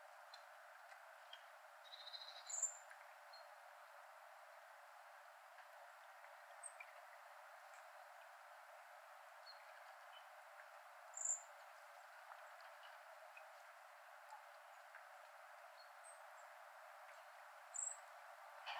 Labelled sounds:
Common Blackbird (Turdus merula)
- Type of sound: call